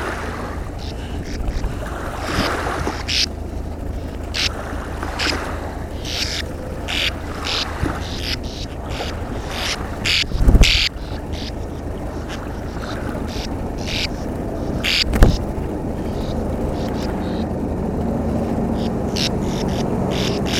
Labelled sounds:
Sand Martin (Riparia riparia)